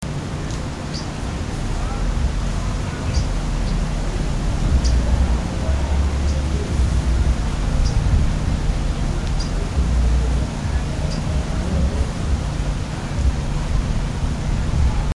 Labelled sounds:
Northern Waterthrush (Parkesia noveboracensis)
- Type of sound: call
- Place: Colombia Johnny Cay, off San Andres, Colombia
- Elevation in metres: 1